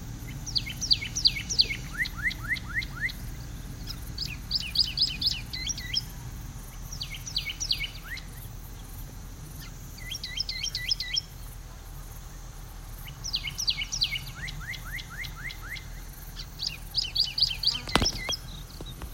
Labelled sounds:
Canyon Towhee (Melozone fusca)
- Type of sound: song